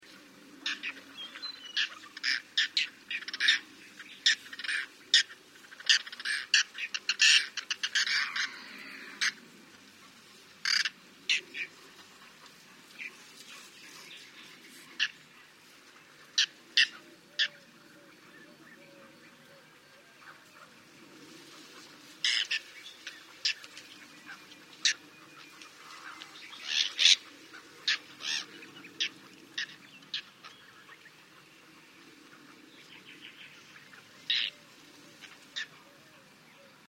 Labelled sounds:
Whiskered Tern (Chlidonias hybrida)
- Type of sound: call
- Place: Estany d'Ivars-Vilasana, El Pla d'Urgell, Catalunya, Spain
- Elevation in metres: 240
- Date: 2022-05-13 16:00
- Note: Group of 7 individuals sharing roost with gulls mainly L.michahellis and some C.ridibundus